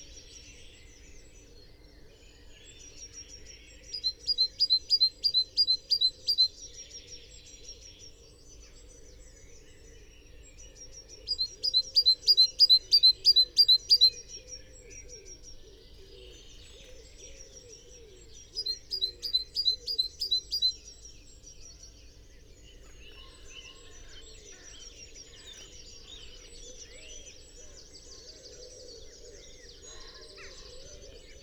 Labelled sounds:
Great Tit (Parus major)
- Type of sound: song